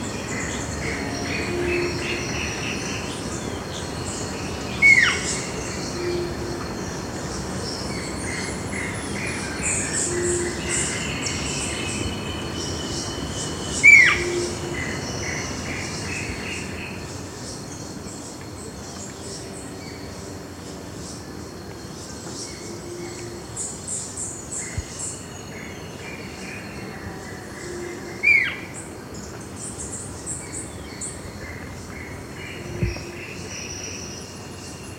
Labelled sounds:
Olive-backed Woodcreeper (Xiphorhynchus triangularis)
- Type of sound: call